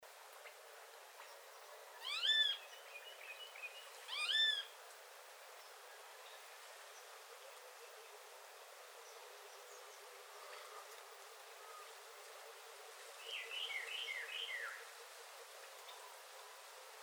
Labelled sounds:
Little Green Woodpecker (Campethera maculosa)
- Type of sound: call
- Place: Coagri, Quinhámel, Biombo, Guinea-Bissau
- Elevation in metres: 10
- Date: 2019-03-13 08:30
- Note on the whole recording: The “teeay” call, always series of 2 calls. Two birds calling to each other. Saw only this one, the female/immature, that can be seen in the photos here. Editing: High-pass filter, no amplification. Equipment: Olympus WS-822 digital recorder with internal microphone